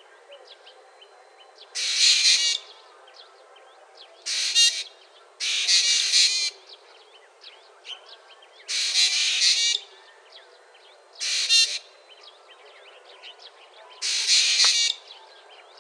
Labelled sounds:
Black Drongo (Dicrurus macrocercus)
- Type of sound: call